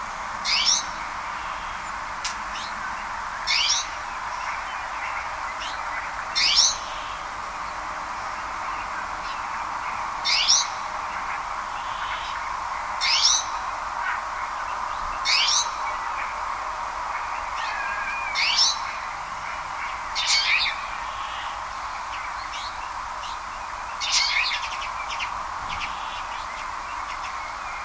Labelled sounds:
Twite (Linaria flavirostris)
- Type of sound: call, song
- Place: Straumsbukta SNI, Norway
- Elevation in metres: 10
- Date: 2014-04-30 06:30
- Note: Zoom H6 DIY-mic in parabola